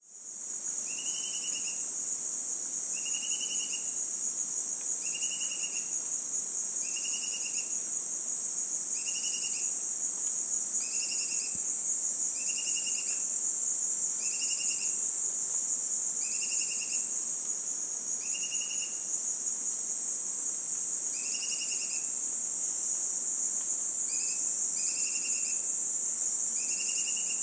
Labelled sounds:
Tiny Tyrant-Manakin (Tyranneutes virescens)
- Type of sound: call
- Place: Porto Alegre camp -- Biological Dynamics of Forest Fragments Project, Brazil
- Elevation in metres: 130
- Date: 2018-07-07 10:01